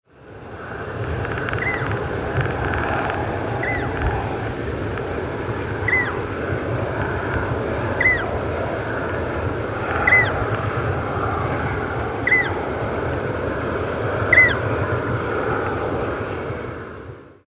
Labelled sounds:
Anthony's Nightjar (Nyctidromus anthonyi)
- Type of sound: song
- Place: Guayas: Punta Carnero, Ecuador
- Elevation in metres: 5
- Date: 1996-12-22 18:30